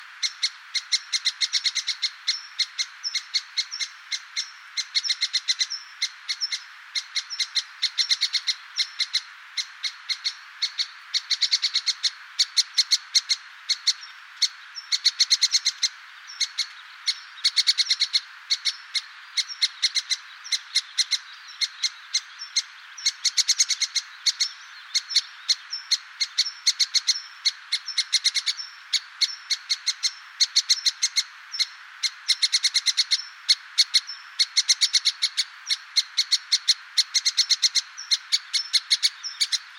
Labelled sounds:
Lesser Spotted Woodpecker (Dryobates minor)
- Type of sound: alarm call
- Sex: male
- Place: Målselv, Troms, Norway
- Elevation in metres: 190
- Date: 2014-07-11 09:00